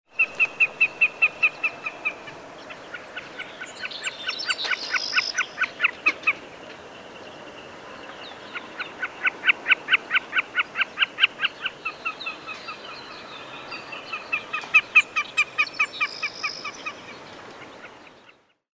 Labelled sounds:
Wilson's Snipe (Gallinago delicata)
- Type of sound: song
- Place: Barrow, North Slope, Alaska, United States
- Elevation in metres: 0
- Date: 2016-06-12 06:00